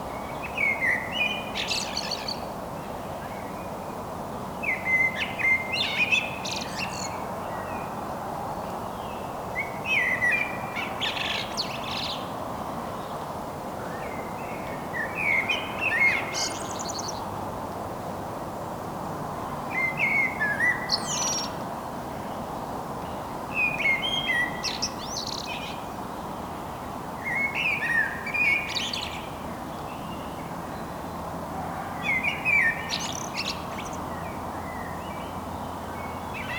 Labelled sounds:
Common Blackbird (Turdus merula)
- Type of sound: song